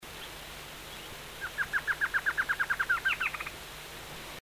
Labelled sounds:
Chapman's Antshrike (Thamnophilus zarumae)
- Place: Utuana, Canton Calvas, Loja, Ecuador
- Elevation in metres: 2500
- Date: 1998-04-24